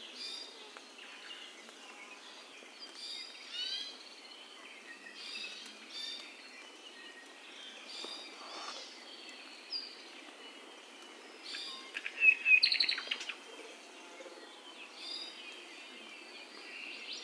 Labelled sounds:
Apapane (Himatione sanguinea)
- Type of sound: song